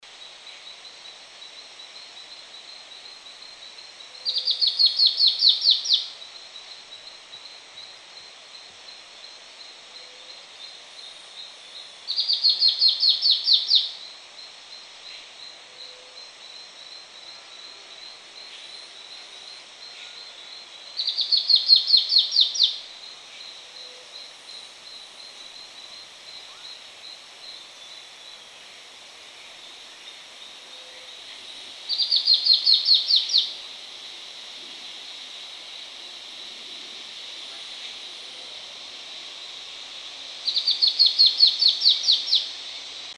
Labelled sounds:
Black-throated Antbird (Myrmophylax atrothorax)
- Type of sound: song
- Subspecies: melanura
- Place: Avispas, cerca de Villa Tunari, Chapare, Departamento de Cochabamba, Bolivia
- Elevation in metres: 380
- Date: 2000-02-19 07:15